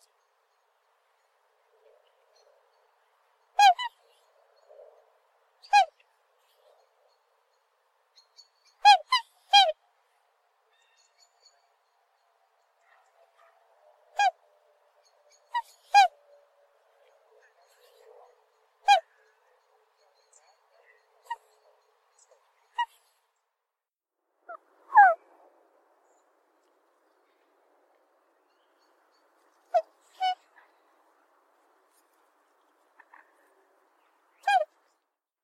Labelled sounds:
Black Swan (Cygnus atratus)
- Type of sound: call